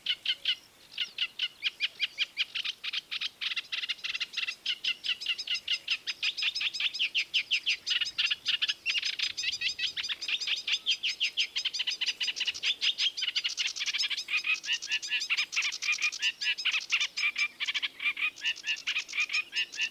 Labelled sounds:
Eurasian Reed Warbler (Acrocephalus scirpaceus)
- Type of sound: song